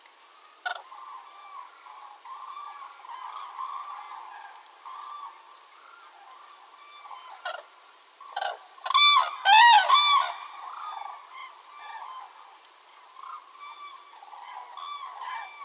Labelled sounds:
Common Crane (Grus grus)
- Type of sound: flight call